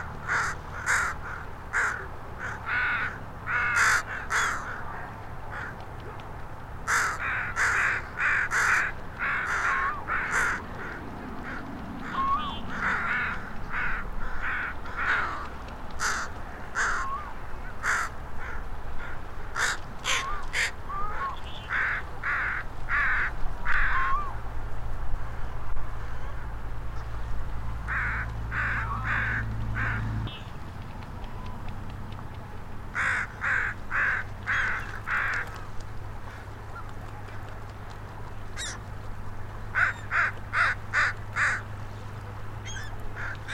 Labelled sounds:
American Crow (Corvus brachyrhynchos)
- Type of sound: call